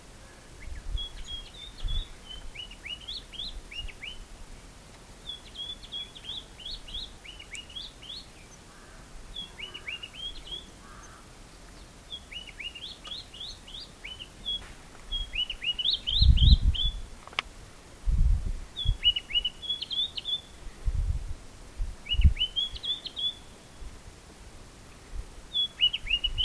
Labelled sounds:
White-browed Scrub Robin (Cercotrichas leucophrys)
- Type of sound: song
- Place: Camdeboo Local Municipality, Western District, Eastern Cape, South Africa
- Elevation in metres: 850
- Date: 2020-07-05 14:30